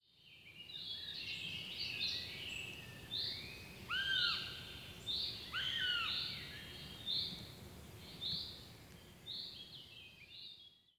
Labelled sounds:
Northern Goshawk (Accipiter gentilis)
- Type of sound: call, wailing call
- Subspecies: gentilis
- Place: Naturpark Stromberg-Heuchelberg, Baden-Württemberg, Germany
- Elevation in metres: 400
- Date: 2020-05-17 07:39